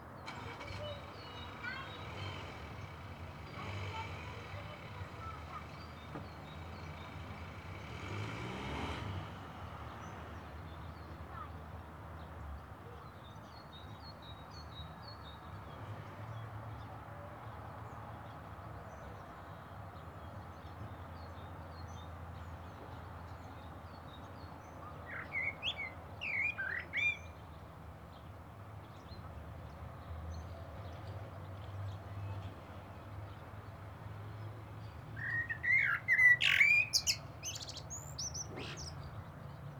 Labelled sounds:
Common Blackbird (Turdus merula)
- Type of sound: song